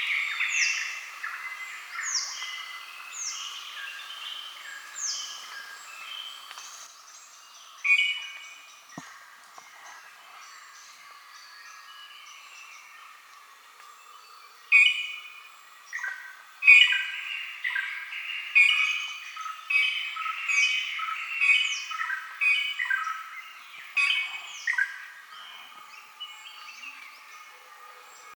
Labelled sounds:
Greater Racket-tailed Drongo (Dicrurus paradiseus)
- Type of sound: song